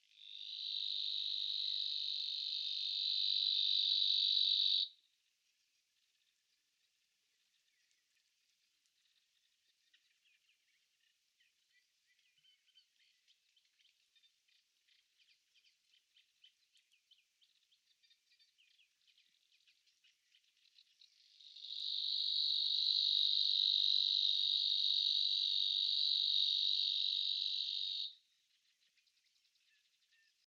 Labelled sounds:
Savi's Warbler (Locustella luscinioides)
- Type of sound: song